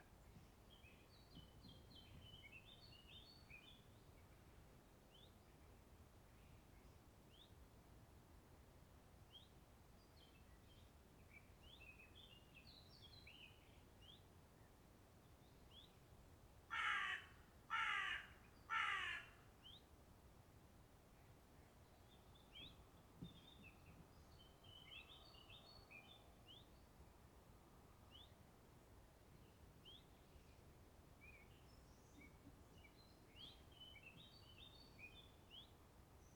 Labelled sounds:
Carrion Crow (Corvus corone)
- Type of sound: call